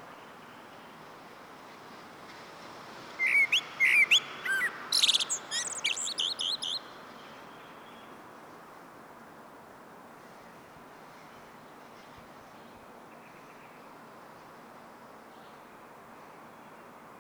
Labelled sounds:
Common Blackbird (Turdus merula)
- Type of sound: song